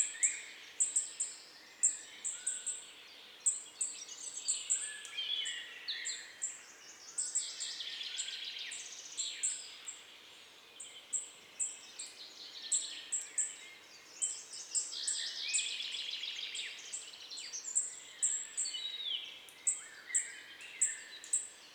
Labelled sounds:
Hawfinch (Coccothraustes coccothraustes)
- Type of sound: call